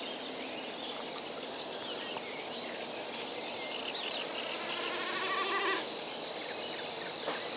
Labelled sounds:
Common Snipe (Gallinago gallinago)
- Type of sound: flight call
- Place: Gmina Białowieża (near Teremiski), Hajnówka County, Podlaskie Voivodeship, Poland
- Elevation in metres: 150
- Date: 2022-05-10 20:00